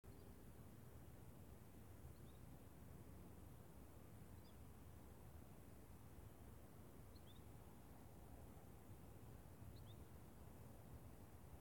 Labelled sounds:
Cape Canary (Serinus canicollis)
- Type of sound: call, flight call
- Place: Cavalli Wine and Stud Farm, Western Cape, South Africa
- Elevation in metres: 130
- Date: 2016-02-18 09:00
- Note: Bird was heard in Somerset West on 18 Feb 2016